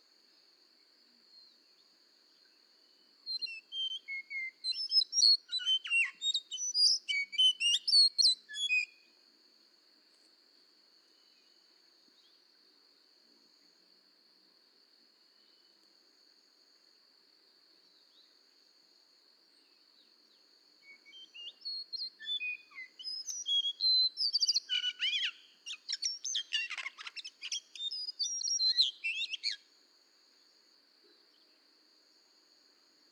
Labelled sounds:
Blue Whistling Thrush (Myophonus caeruleus)